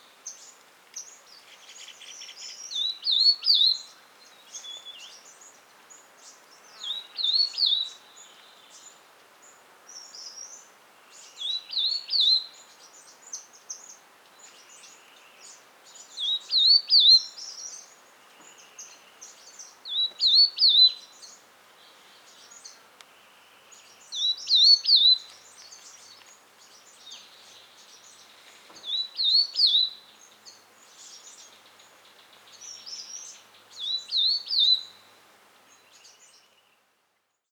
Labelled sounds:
Bar-throated Minla (Actinodura strigula)
- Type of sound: song